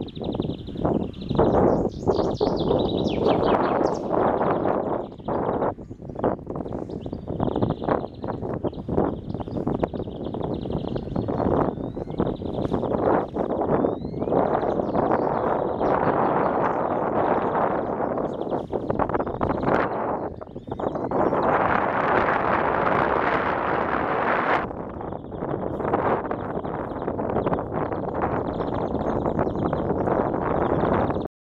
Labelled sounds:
Common Chaffinch (Fringilla coelebs)